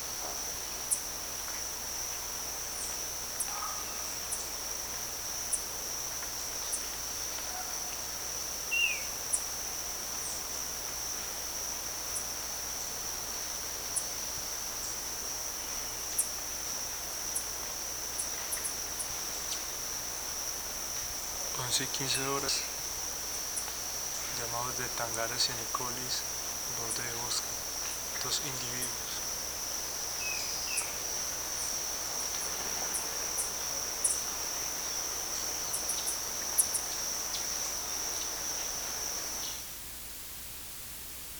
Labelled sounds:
Blue-necked Tanager (Stilpnia cyanicollis)
- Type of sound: call